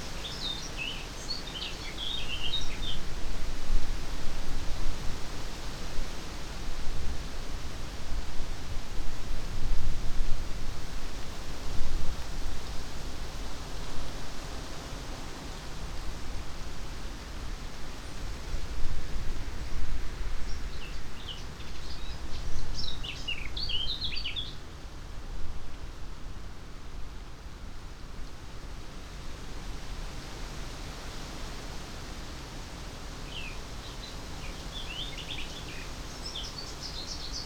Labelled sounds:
Eurasian Blackcap (Sylvia atricapilla)